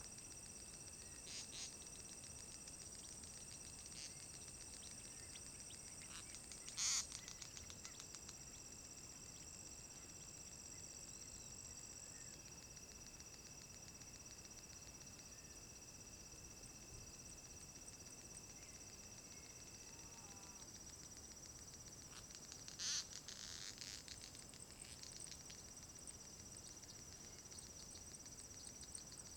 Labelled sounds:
Wren-like Rushbird (Phleocryptes melanops)
- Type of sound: call, song
- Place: Arroyo Barú, Colón Department, Entre Rios, Argentina
- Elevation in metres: 30
- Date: 2022-10-01 15:30